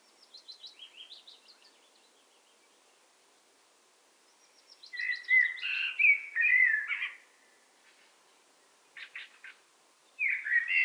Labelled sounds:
Common Blackbird (Turdus merula)
- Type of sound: song